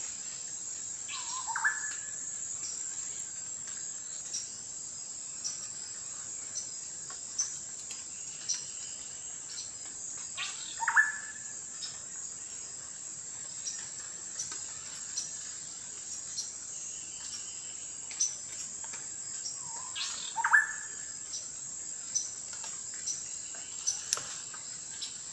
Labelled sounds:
Black-bellied Wren (Pheugopedius fasciatoventris)
- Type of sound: song